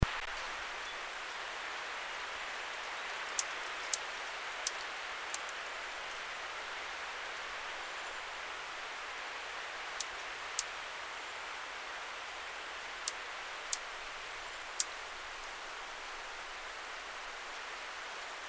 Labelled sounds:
Anna's Hummingbird (Calypte anna)
- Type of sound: flight call
- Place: Big Morongo Canyon Preserve, Morongo Valley, California, United States
- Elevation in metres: 480
- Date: 1999-04-24 13:10